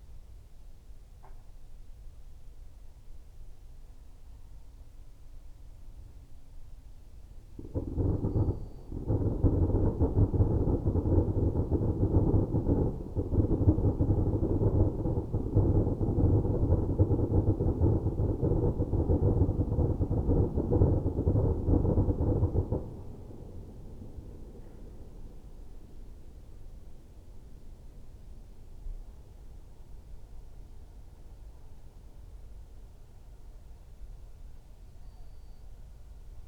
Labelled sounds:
Tawny Owl (Strix aluco)
- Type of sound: call